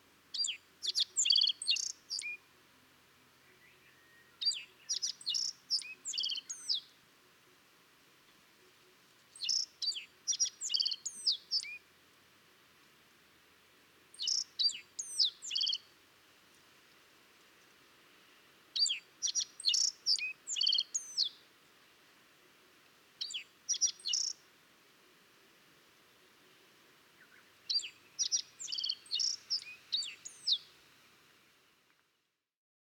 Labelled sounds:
Black-faced Bunting (Emberiza spodocephala)
- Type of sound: song